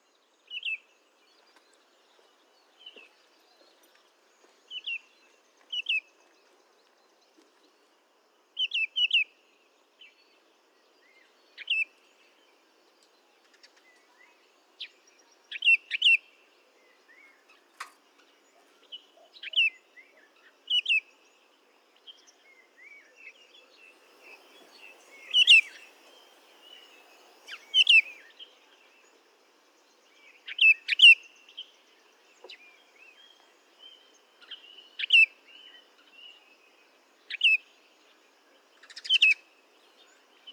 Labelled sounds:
Sooty-headed Bulbul (Pycnonotus aurigaster)
- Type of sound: call, flight call
- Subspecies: chrysorrhoides
- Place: She Shan, Lam Tsuen, Hong Kong, China
- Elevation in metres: 80
- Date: 2020-04-20 08:30